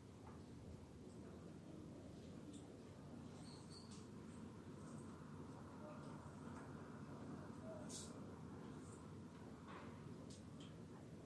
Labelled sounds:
Common Swift (Apus apus)
- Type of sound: duet